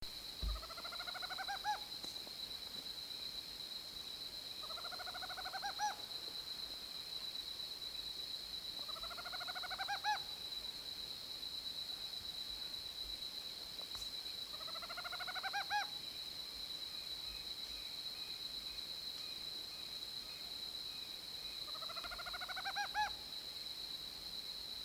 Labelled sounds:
Tropical Screech Owl (Megascops choliba)
- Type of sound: song
- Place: Santa Clara do Sul, Rio Grande do Sul, Brazil
- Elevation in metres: 150
- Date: 2014-04-17 01:00